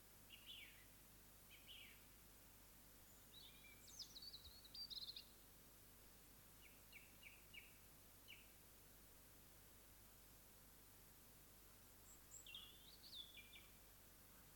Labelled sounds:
Song Thrush (Turdus philomelos)
- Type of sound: song